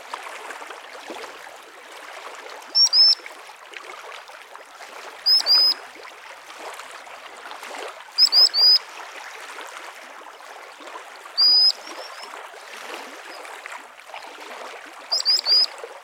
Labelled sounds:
Common Sandpiper (Actitis hypoleucos)